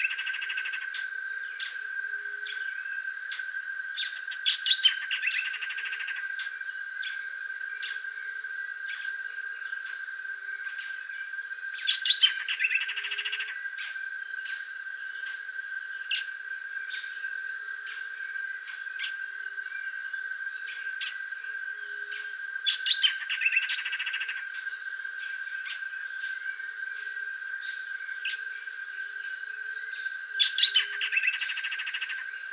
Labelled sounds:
Black-headed Saltator (Saltator atriceps)
- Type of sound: dawn song